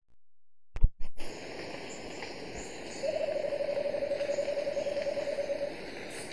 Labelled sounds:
Red-headed Barbet (Eubucco bourcierii)
- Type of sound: song
- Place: Distrito Metropolitano de Quito, Pichincha, Ecuador
- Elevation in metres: 1600
- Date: 2013-01-17 09:00